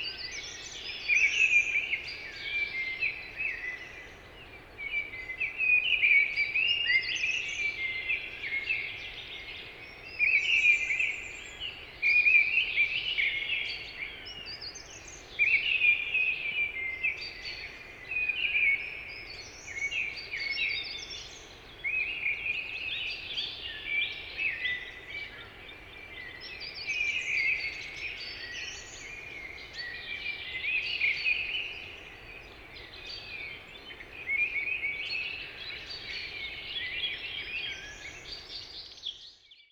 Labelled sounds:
Mistle Thrush (Turdus viscivorus)
- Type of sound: song